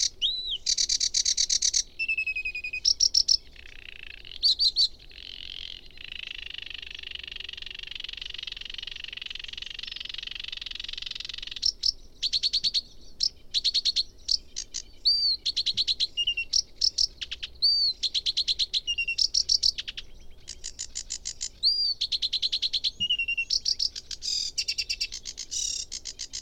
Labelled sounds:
Sedge Warbler (Acrocephalus schoenobaenus)
- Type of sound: song